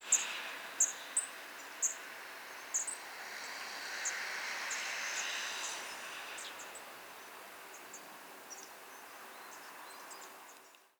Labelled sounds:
Hawfinch (Coccothraustes coccothraustes)
- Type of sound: begging call
- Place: Puerto de Navacerrada, Segovia, Castilla y León, Spain
- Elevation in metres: 1900
- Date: 2017-07-14 10:00
- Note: High-pass filtered (5000Hz, 6dB)